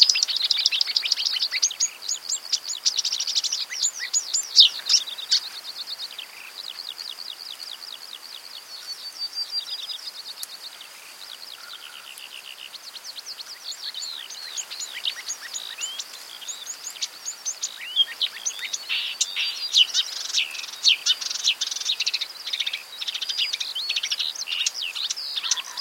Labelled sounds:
Marsh Warbler (Acrocephalus palustris)
- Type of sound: song